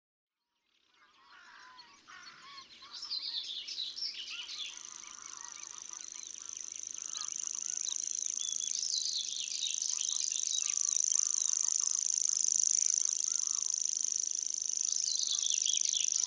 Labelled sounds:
Common Grasshopper Warbler (Locustella naevia)
- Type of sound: song
- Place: Hengstdijk, Hulst, Zeeland, Netherlands
- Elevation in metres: 0
- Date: 2019-05-18 06:55
- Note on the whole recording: A single bird singing from a perch about 50cm above the ground